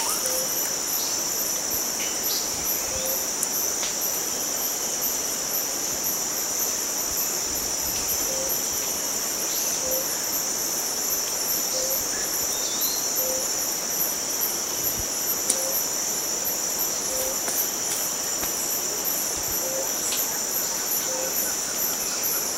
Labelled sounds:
Blue Ground Dove (Claravis pretiosa)
- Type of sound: song